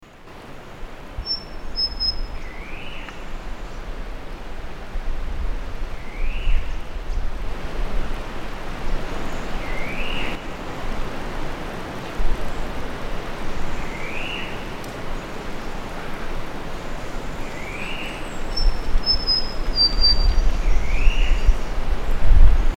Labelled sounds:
Large-billed Leaf Warbler (Phylloscopus magnirostris)
- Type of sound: song
- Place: Eaglenest Wildlife Sanctuary, Arunachal Pradesh, India
- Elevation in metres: 2600
- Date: 2012-04-22 16:00
- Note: Natural song - was mainly giving the three note song before I started recording, then switched to the five notes